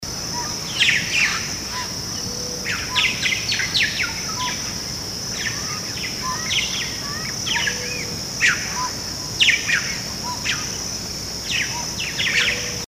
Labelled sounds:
Red-rumped Cacique (Cacicus haemorrhous)
- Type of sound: call
- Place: Right bank of Rio Teles Pires, Jacareacanga, Para, Brazil
- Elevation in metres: 190
- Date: 2009-06-10 16:30
- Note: espontaneous vocalization, several individuals